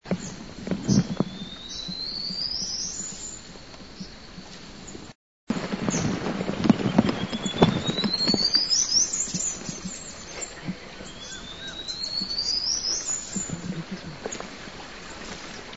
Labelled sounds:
Yungas Warbler (Basileuterus punctipectus)
- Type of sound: song
- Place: Apa Apa forest, near Chulumani, Bolivia